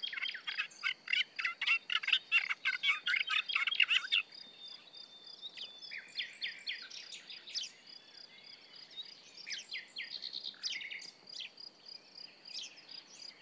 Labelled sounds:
Olive-tree Warbler (Hippolais olivetorum)
- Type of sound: song